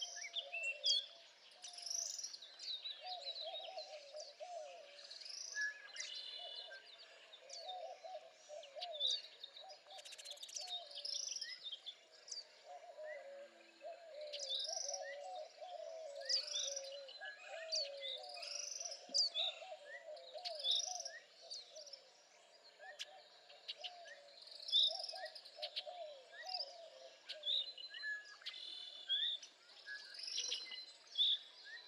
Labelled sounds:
Orchard Oriole (Icterus spurius)
- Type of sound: song